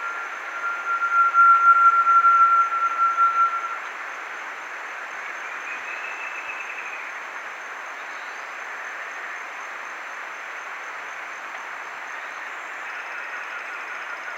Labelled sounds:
Brazilian Tinamou (Crypturellus strigulosus)
- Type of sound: song